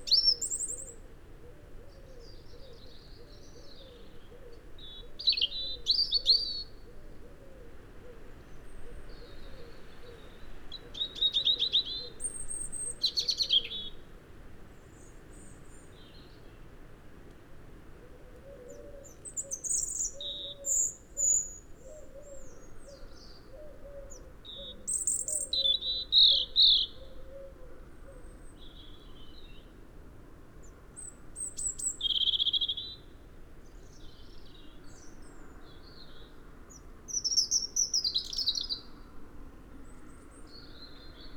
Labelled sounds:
European Robin (Erithacus rubecula)
- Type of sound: song